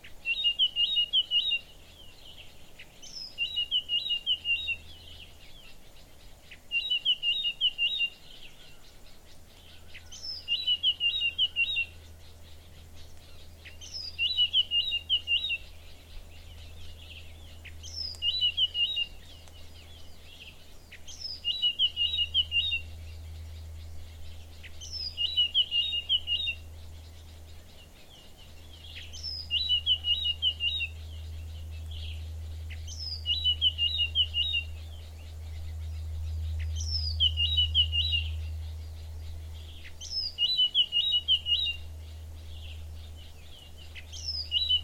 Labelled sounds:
White-browed Scrub Robin (Cercotrichas leucophrys)
- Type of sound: song